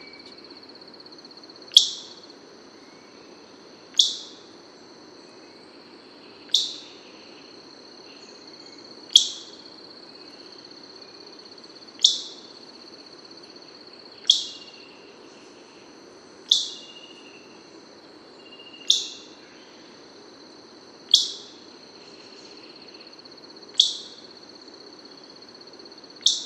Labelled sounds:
Lesser Melampitta (Melampitta lugubris)
- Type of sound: call